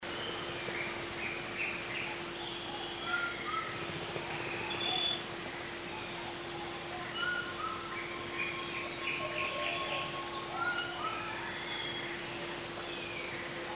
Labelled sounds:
Large-headed Flatbill (Ramphotrigon megacephalum)
- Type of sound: call
- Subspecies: pectorale
- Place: Napo: Napo Galeras, Ecuador
- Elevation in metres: 1175
- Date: 2005-04-02 06:35